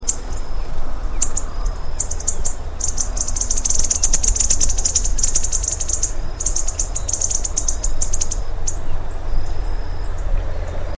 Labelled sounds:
Shrike-like Tanager (Neothraupis fasciata)
- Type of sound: advertencia
- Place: Leopoldo de Bulhões - Goiás, Brazil
- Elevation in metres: 1
- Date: 2009-06-19 18:10
- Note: Fragmento de cerrado primário junto a um depósito de lixo da cidade- Vocalização de alarme durante a invasão de dois gatos selvagens( Leopardus tigrinus). Alarme com a presença de gatos selvagens na sua area de pouso